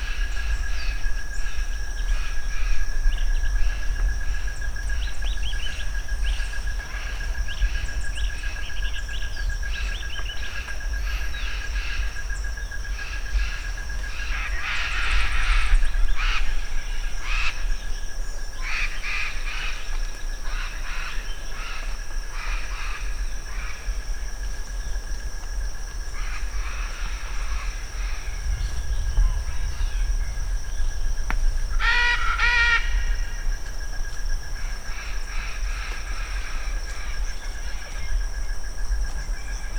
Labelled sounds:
Military Macaw (Ara militaris)
- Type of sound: call